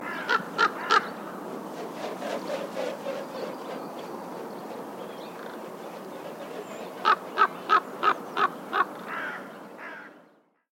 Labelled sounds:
Northern Raven (Corvus corax)
- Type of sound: flight call, wing noise
- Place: Bellechasse, FR, Switzerland
- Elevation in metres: 440
- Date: 2017-03-04 10:15